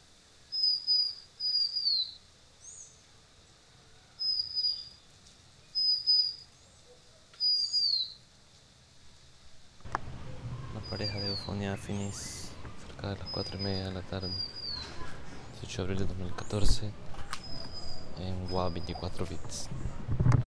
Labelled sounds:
Scrub Euphonia (Euphonia affinis)
- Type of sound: song